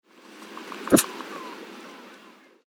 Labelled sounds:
Black Vulture (Coragyps atratus)
- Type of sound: call
- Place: Cañete, Arauco, Región del Bío Bío, Chile
- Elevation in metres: 130
- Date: 2018-07-28 00:00
- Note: *Vocalización similar a un ladrido, expulsada aparentemente por las fosas nasales, ya que el ave no abrió la boca para emitir el sonido. *Unos 300 ejemplares se encontraban posados en los alrededores del vertedero municipal de Cañete, abriendo bolsas de basura, otros bebiendo de pozas de agua. Unos 300 más se podían avistar tomando distintas bolsas termales de aire ascendente en los alrededores. *La grabación fue editada de la siguiente manera en Adobe Audition: -Filtro FFT high-pass excluyendo temporalmente la zona de la vocalización. -Normalizado a -3 dB. -Fade in & fade out